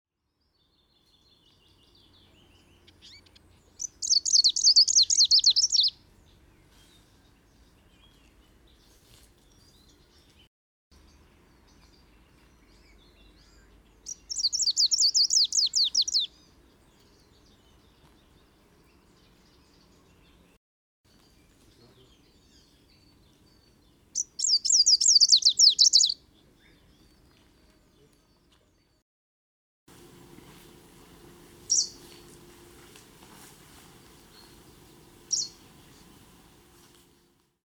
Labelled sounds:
Greenish Warbler (Phylloscopus trochiloides)
- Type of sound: call, song
- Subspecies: viridanus
- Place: Granskoven Stald Grenen, Skagen, Frederikshavn Municipality, North Denmark Region, Denmark
- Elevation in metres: 0
- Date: 2023-05-22 16:30
- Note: A rather sporadic singer, this one. A rare visitor, seen almost every year at Skagen. 3 separate songs and two calls extracted from the same long recording